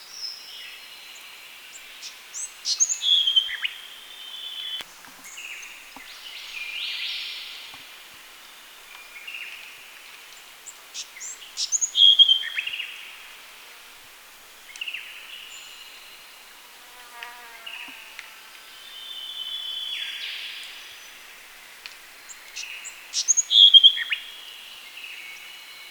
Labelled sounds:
Brown Thornbill (Acanthiza pusilla)
- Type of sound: song